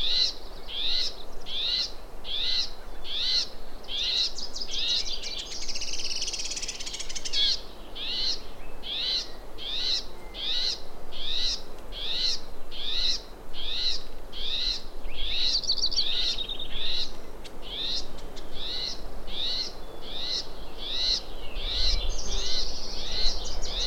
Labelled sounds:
Warbling Vireo (Vireo gilvus)
- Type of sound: call